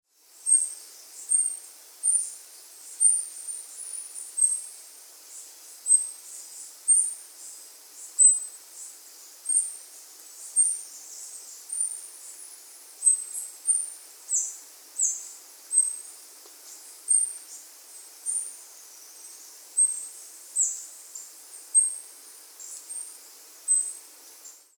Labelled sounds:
White-throated Daggerbill (Schistes albogularis)
- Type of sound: song
- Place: Reserva Las Tangaras, Mindo, Pichincha, Ecuador
- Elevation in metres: 1400
- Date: 2013-12-11 15:11